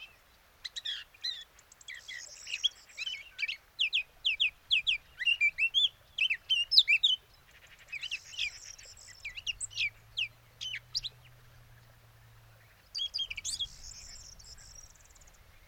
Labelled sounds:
Eurasian Blackcap (Sylvia atricapilla)
- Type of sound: song